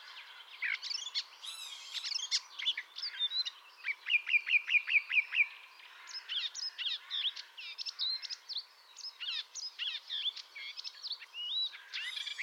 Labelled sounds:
Song Thrush (Turdus philomelos)